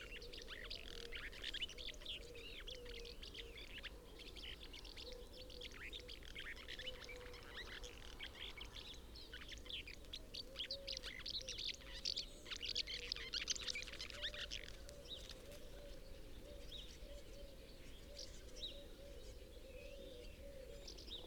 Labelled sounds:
Common House Martin (Delichon urbicum)
- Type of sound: call, flight call, song
- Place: Ryedale District (near Helperthorpe), North Yorkshire, England, United Kingdom
- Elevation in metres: 80
- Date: 2015-08-12 06:01